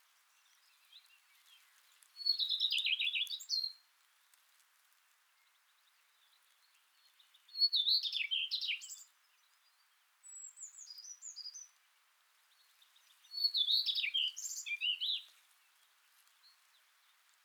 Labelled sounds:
Common Redstart (Phoenicurus phoenicurus)
- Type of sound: song